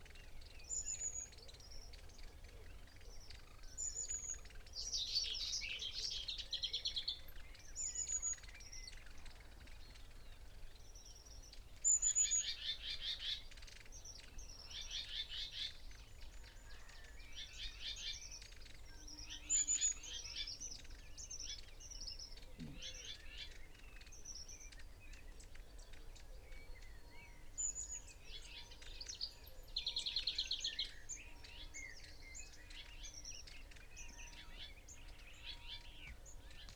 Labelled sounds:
Long-tailed Tit (Aegithalos caudatus)